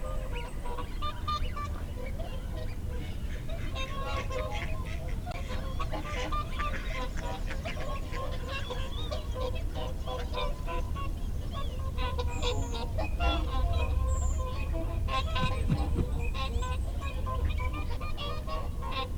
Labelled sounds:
Whooper Swan (Cygnus cygnus)